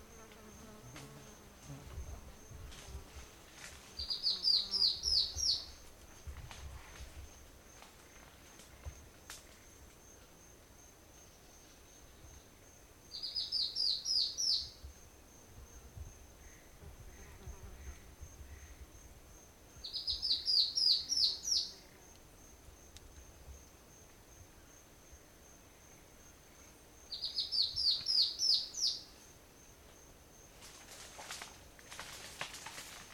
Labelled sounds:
Black-throated Antbird (Myrmophylax atrothorax)